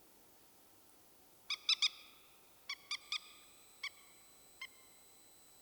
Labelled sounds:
Common Moorhen (Gallinula chloropus)
- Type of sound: flight call, nocturnal flight call
- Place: Hov, Uppsala, Uppsala län, Sweden
- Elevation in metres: 30
- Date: 2020-05-17 00:35